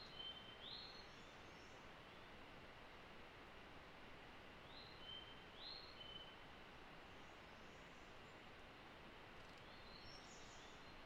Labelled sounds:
Indian Blue Robin (Larvivora brunnea)
- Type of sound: song